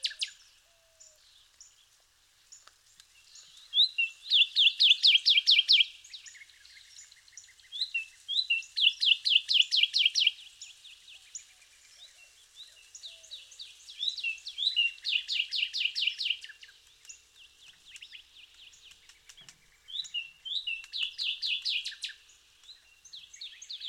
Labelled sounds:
Northern Cardinal (Cardinalis cardinalis)
- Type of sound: song